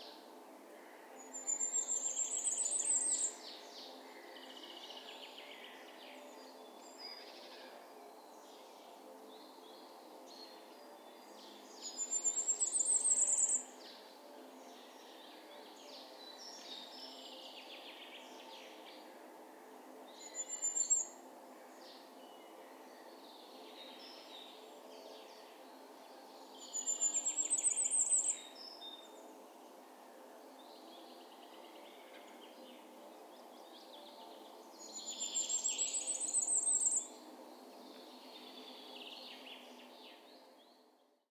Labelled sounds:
Common Firecrest (Regulus ignicapilla)
- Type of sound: song